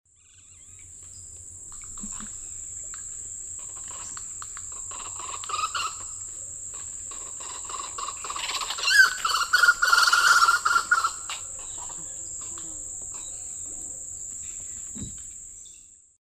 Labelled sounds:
Greater Ani (Crotophaga major)
- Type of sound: call
- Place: Orellana: Laguna Añangu ('Napo Wildlife Center'), s-bank Río Napo, Ecuador
- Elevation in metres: 225
- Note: Moore et al. 2013: Bird Sounds of Ecuador DVD 4 birds